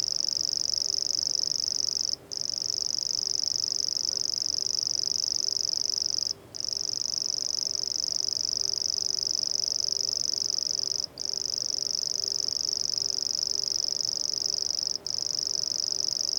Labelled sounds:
Common Grasshopper Warbler (Locustella naevia)
- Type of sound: song